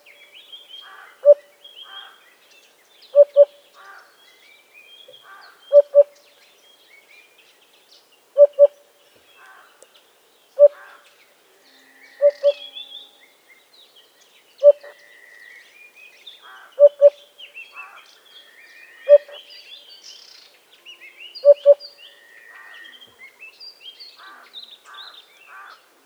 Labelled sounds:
African Hoopoe (Upupa africana)
- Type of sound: song